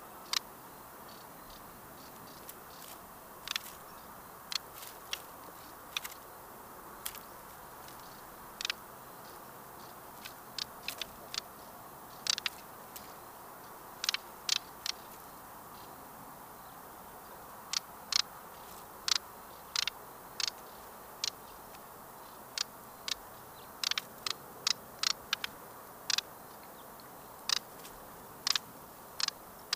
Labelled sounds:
Wrentit (Chamaea fasciata)
- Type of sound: call